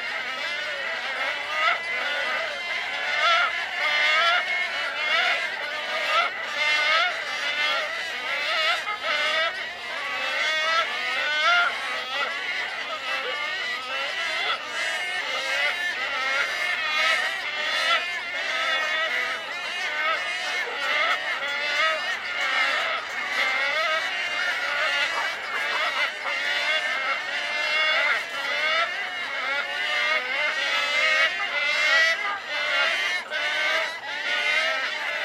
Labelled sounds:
Wood Stork (Mycteria americana)
- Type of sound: begging call